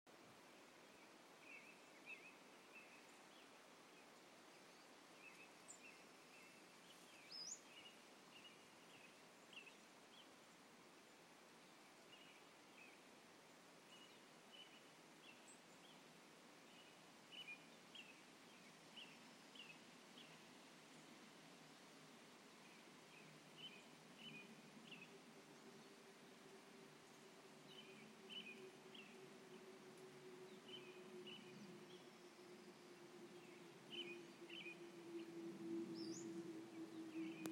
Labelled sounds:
Pacific-slope Flycatcher (Empidonax difficilis)
- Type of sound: call
- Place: Washington (near Everson), Whatcom County, Washington, United States
- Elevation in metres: 140
- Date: 2019-04-28 06:30